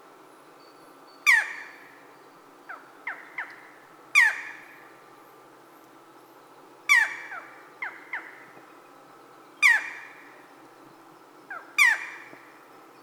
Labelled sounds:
Barred Forest Falcon (Micrastur ruficollis)
- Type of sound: song